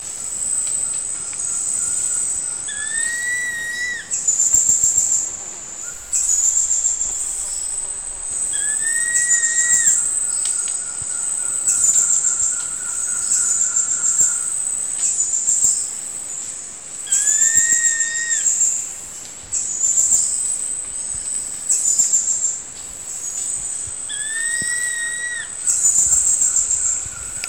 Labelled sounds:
Rufous-tailed Flatbill (Ramphotrigon ruficauda)
- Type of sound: song
- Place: Junglaven area, Amazonas, Venezuela
- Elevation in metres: 100
- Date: 1993-11-01
- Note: ID certainty 100%. (Archiv. tape 6 side A track 3 seq. A)